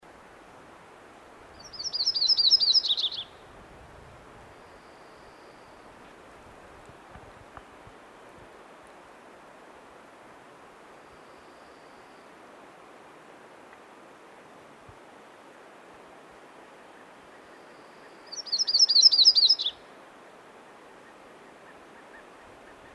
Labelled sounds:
Audubon's Warbler (Setophaga auduboni)
- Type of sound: song
- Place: Bush Arm, Kinbasket Lake, Columbia-Shuswap, British Columbia, Canada
- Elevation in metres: 750
- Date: 2017-06-22 17:30